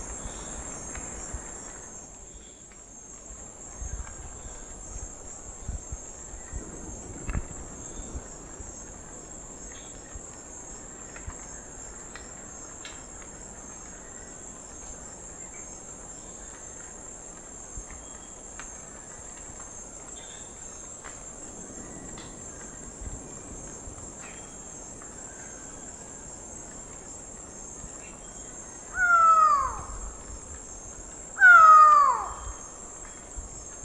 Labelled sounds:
Collared Forest Falcon (Micrastur semitorquatus)
- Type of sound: call